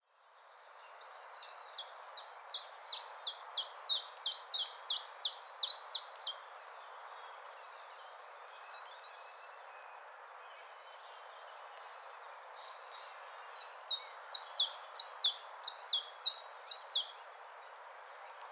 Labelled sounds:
Common Chiffchaff (Phylloscopus collybita)
- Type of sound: song
- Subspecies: collybita
- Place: King's Lynn and West Norfolk District (near Leziate), Norfolk, England, United Kingdom
- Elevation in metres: 20
- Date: 2023-04-01 08:30